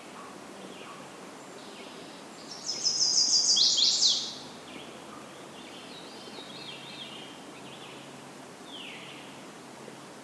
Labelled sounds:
Chestnut-sided Warbler (Setophaga pensylvanica)
- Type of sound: song